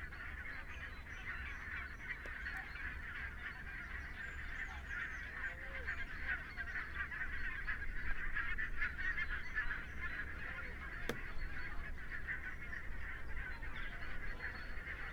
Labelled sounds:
Barnacle Goose (Branta leucopsis)